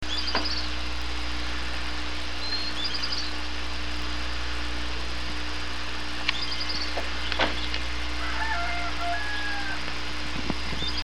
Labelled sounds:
Southern Beardless Tyrannulet (Camptostoma obsoletum)
- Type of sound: song
- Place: Parque Estadual da Pedra da Boca, Araruna, Paraíba, Brazil
- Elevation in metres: 150
- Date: 2003-10-26 6:00